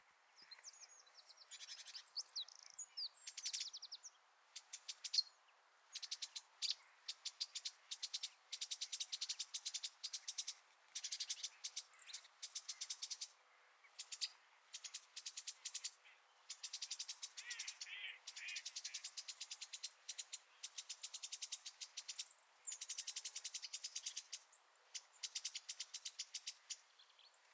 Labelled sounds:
Cetti's Warbler (Cettia cetti)
- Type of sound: alarm call
- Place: Bernissart, Hainaut, Wallonie, Belgium
- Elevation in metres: 20
- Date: 2017-10-25 09:30